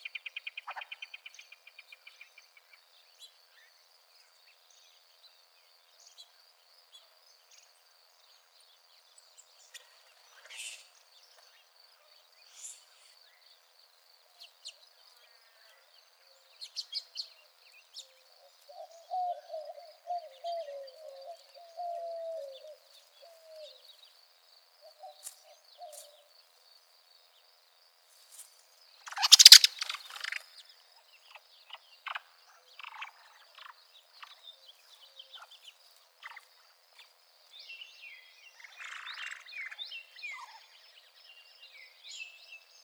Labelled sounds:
Curve-billed Thrasher (Toxostoma curvirostre)
- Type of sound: call